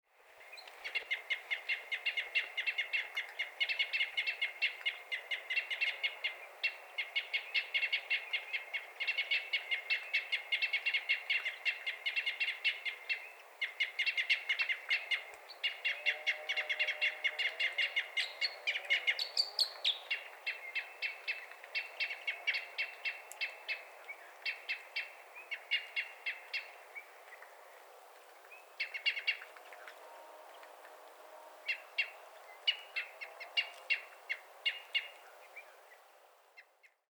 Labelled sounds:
Red Crossbill (Loxia curvirostra)
- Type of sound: call
- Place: Gmina Lipowiec Kościelny, Mława County, Masovian Voivodeship, Poland
- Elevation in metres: 160
- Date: 2014-02-16 09:00